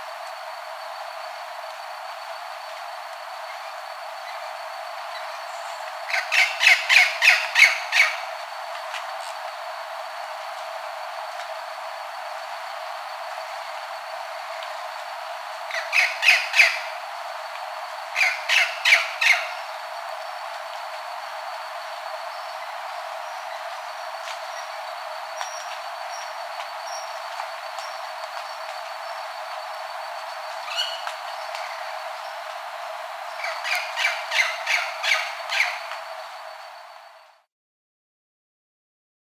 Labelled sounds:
Scaly-naped Amazon (Amazona mercenarius)
- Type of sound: call